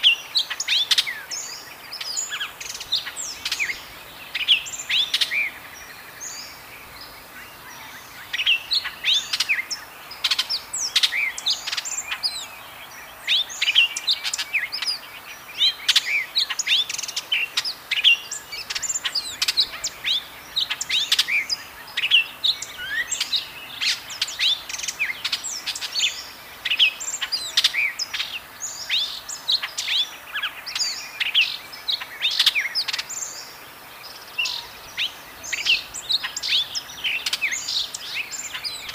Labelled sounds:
Hooded Oriole (Icterus cucullatus)
- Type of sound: song